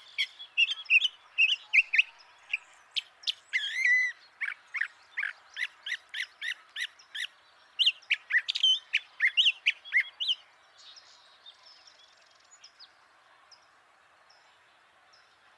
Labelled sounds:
California Thrasher (Toxostoma redivivum)
- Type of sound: song